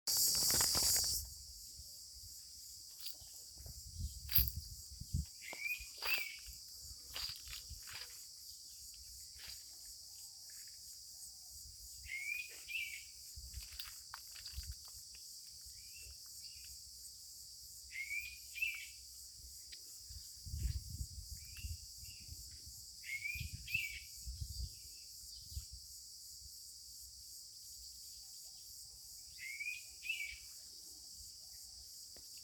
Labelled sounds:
Indian Pitta (Pitta brachyura)
- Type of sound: song
- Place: Bistupur, Bardhaman, West Bengal, India
- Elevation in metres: 80
- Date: 2017-05-17 10:36